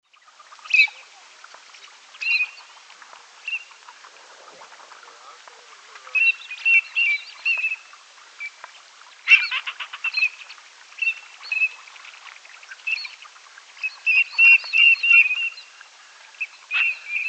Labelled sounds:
Yellow-billed Teal (Anas flavirostris)
- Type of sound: call
- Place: PN Nacional Conguillio-Laguna Captren, IX Region, Chile
- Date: 2004-02-05